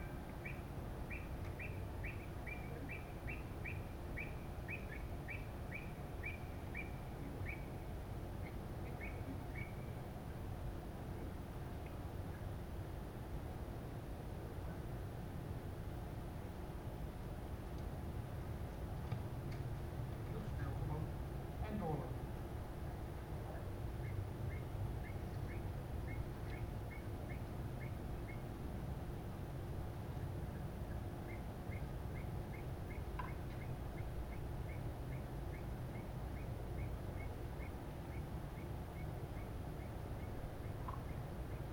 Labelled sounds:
Pied Avocet (Recurvirostra avosetta)
- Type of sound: nocturnal flight call